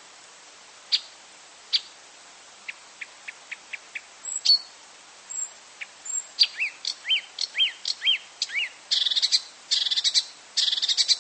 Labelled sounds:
Marsh Warbler (Acrocephalus palustris)
- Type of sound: song